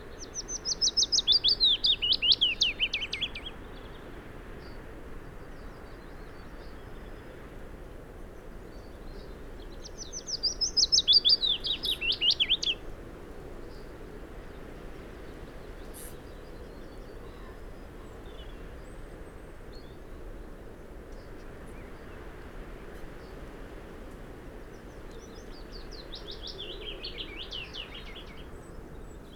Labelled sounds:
Willow Warbler (Phylloscopus trochilus)
- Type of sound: song